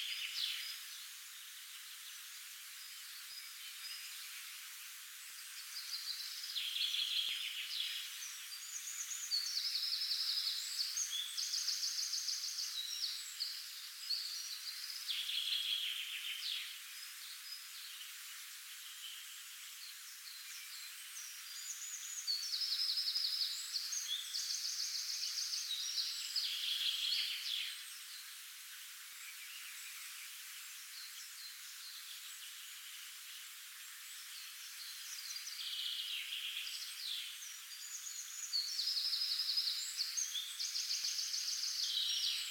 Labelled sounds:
Eurasian Wren (Troglodytes troglodytes)
- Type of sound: song